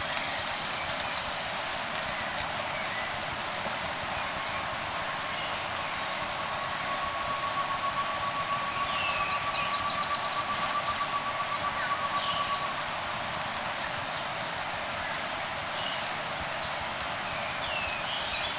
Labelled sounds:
Ochre-collared Piculet (Picumnus temminckii)
- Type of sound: song